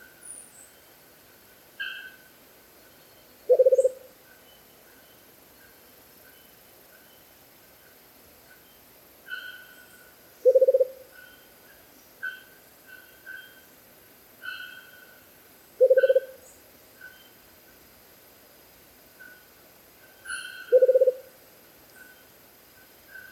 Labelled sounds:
Rufous-capped Motmot (Baryphthengus ruficapillus)
- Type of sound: song